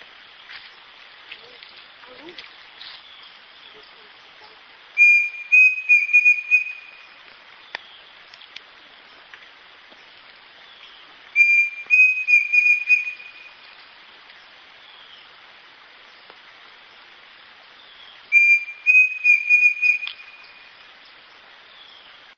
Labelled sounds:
Pavonine Cuckoo (Dromococcyx pavoninus)
- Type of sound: song